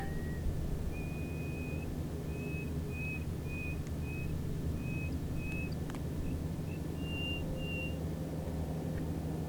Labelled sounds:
Greater Hoopoe-Lark (Alaemon alaudipes)
- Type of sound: song
- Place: Province de Tinghir, Drâa-Tafilalet, Morocco
- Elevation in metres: 1500
- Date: 2014-03-23 11:00